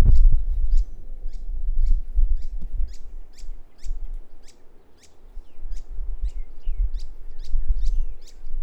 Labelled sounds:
Necklaced Spinetail (Synallaxis stictothorax)
- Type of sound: alarm call, call
- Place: Subida Alta, Isla Puná, Ecuador
- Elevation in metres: 10
- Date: 2016-07-14 06:30